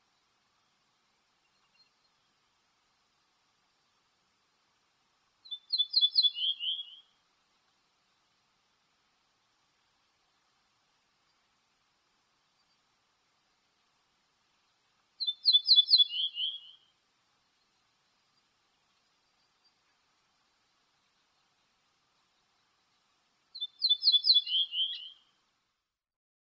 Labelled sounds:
Ortolan Bunting (Emberiza hortulana)
- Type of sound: song